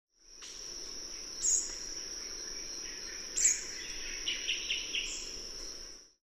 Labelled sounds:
Grey-headed Sunbird (Deleornis axillaris)